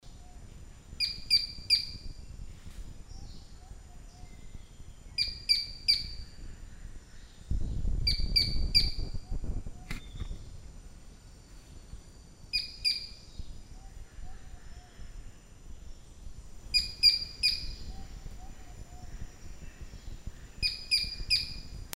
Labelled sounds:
Western Woodhaunter (Automolus virgatus)
- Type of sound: call
- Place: El Chorogo, Puerto Armuelles, Chiriquí, Panama
- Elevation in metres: 300
- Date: 2010-02-15